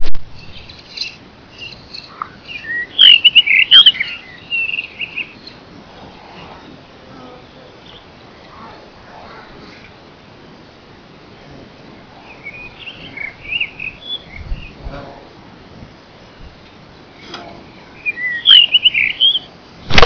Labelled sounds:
Common Rock Thrush (Monticola saxatilis)
- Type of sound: Song
- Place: Mt. Raparello (PZ), Italy
- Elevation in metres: 1200
- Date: 2008-06-23